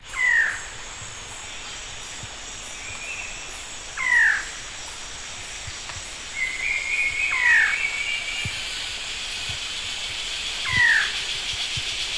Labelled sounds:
Plain-winged Antshrike (Thamnophilus schistaceus)